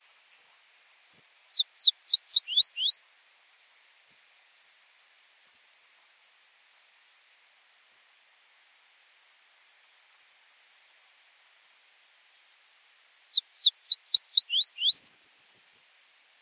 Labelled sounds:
Indigo Bunting (Passerina cyanea)
- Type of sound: song
- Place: Richardson Nature Center, Hennepin, Minnesota, United States
- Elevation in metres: 270
- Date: 2010-08-15 09:20
- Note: singing from a dead tree branch